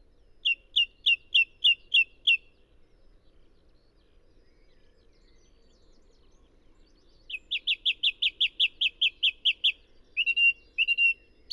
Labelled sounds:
Song Thrush (Turdus philomelos)
- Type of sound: song